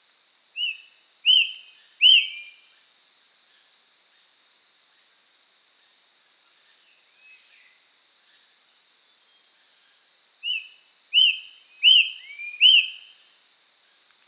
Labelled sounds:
Rusty-breasted Cuckoo (Cacomantis sepulcralis)
- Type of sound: song